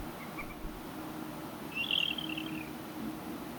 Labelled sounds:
Water Rail (Rallus aquaticus)
- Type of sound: nocturnal flight call
- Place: Gmina Suchy Las (near Złotniki), Poznański, wielkopolskie, Poland
- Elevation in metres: 110
- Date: 2020-04-08 02:00